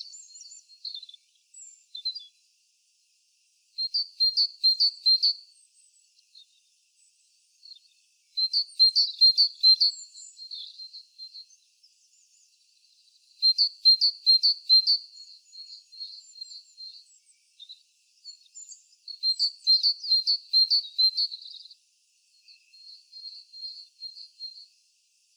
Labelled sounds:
Great Tit (Parus major)
- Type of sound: song